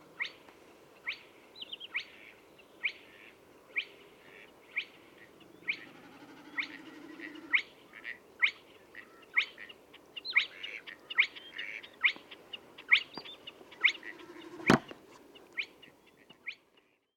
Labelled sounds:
Spotted Crake (Porzana porzana)
- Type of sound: song